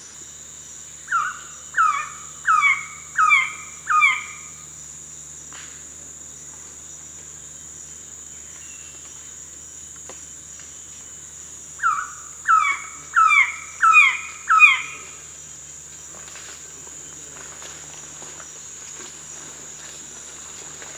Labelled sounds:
Red-naped Trogon (Harpactes kasumba)
- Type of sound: song